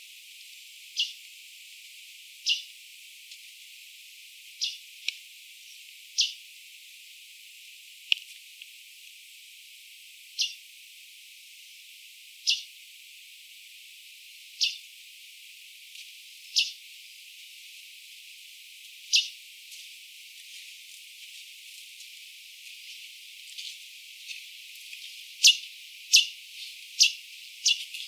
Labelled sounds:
Red Tanager (Piranga flava)